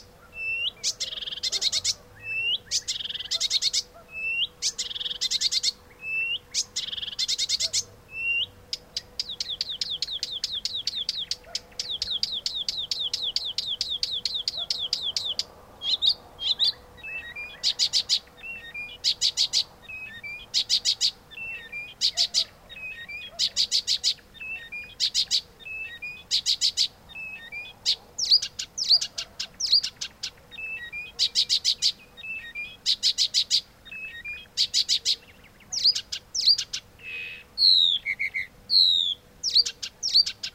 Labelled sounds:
Blyth's Reed Warbler (Acrocephalus dumetorum)
- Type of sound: song